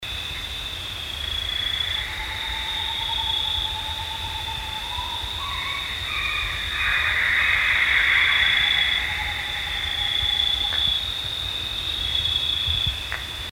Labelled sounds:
'Santa Marta' Screech-Owl (Megascops sp)
- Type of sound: excited song
- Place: Magdalena: San Lorenzo ridge, Sierra Nevada de Santa Marta, Colombia
- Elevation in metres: 1850
- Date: 2007-02-03 18:27
- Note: Humid forest. Krabbe (2008) cut 5. Tape reference: B 188-190